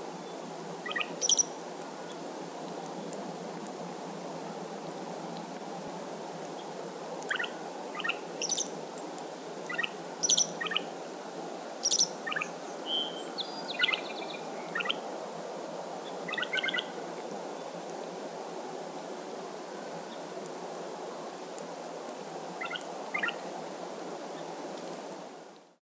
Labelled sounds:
Northern Shrike (Lanius borealis)